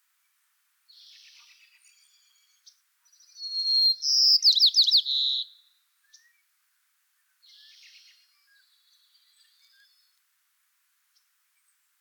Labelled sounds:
White-crowned Sparrow (Zonotrichia leucophrys)
- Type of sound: song